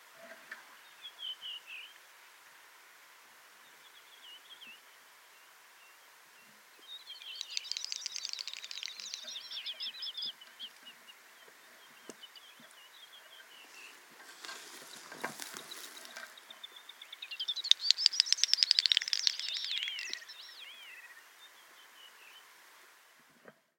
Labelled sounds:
Great Snipe (Gallinago media)
- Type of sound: song